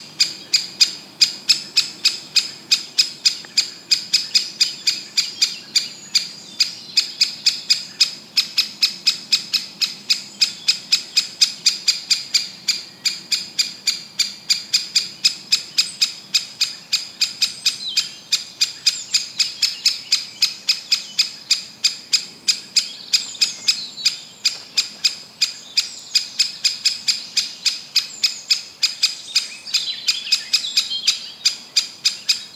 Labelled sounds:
Great Spotted Woodpecker (Dendrocopos major)
- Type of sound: call
- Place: Huijbergen, Woensdrecht, Noord-Brabant, Belgium
- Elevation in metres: 20
- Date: 2021-06-08 10:00